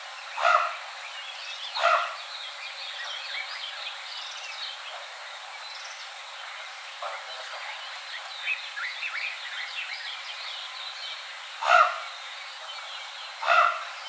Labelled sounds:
White-necked Raven (Corvus albicollis)
- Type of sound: call
- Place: Udekwa Ranger post, Udzungwa mts, Tanzania
- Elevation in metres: 1449
- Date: 2018-10-31 06:08
- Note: Volume increase and high pass filter applied using Audacity. Does not sound typical but that is more or less typical for ravens (spp.)